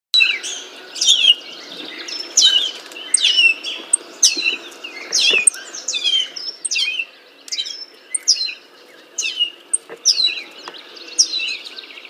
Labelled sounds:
Grey Catbird (Dumetella carolinensis)
- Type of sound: imitation, song, mimicry/imitation
- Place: Watts Flats Wildlife Management Area (near Niobe), Chautauqua County, New York, United States
- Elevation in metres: 440
- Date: 2022-05-09 06:30